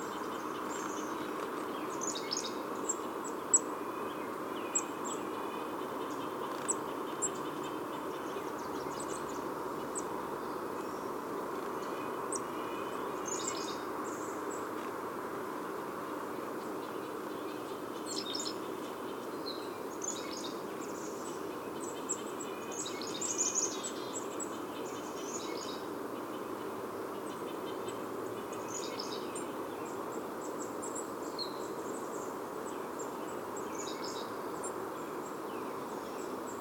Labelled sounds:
Black-capped Chickadee (Poecile atricapillus)
- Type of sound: call